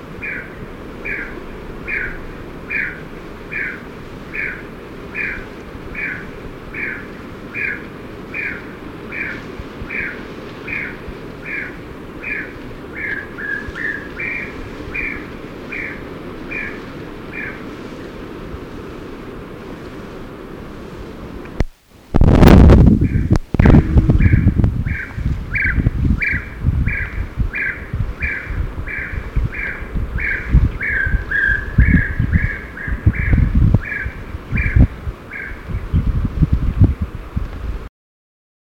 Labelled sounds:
Tawny-breasted Tinamou (Nothocercus julius)
- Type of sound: song